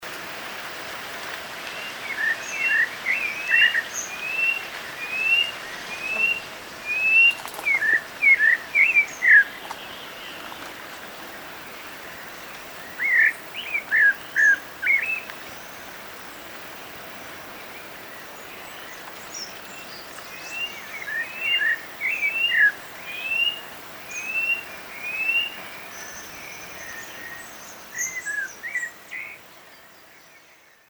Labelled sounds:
White-bellied Seedeater (Sporophila leucoptera)
- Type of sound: song
- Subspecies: cinereola
- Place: Jaqueira Private Reserve, State of Pernambuco, Brazil
- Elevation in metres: 700
- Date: 2004-03-22 16:36
- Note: Secondary scrub